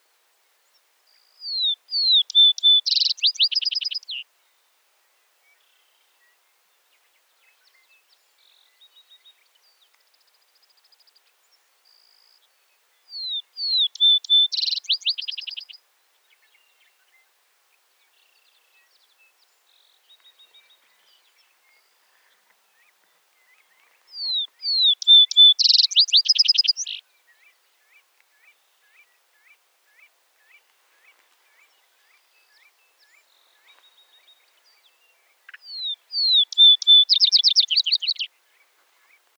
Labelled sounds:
Vesper Sparrow (Pooecetes gramineus)
- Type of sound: song